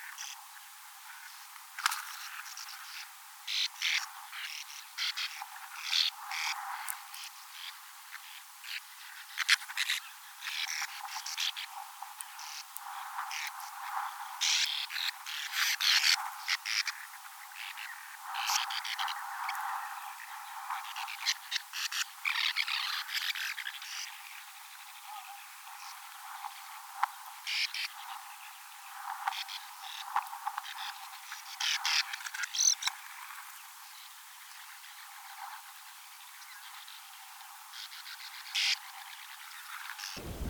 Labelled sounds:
Pale Martin (Riparia diluta)